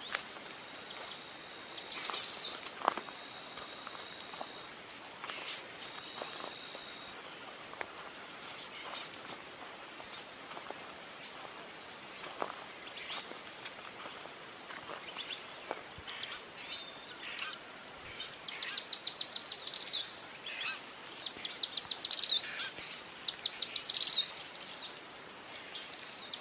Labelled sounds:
Snowy-throated Kingbird (Tyrannus niveigularis)
- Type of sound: song
- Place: Reserva Natural La Ceiba (Zapotillo - Loja) Cabeza de Toro, Ecuador
- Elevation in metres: 460
- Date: 2015-07-17 07:30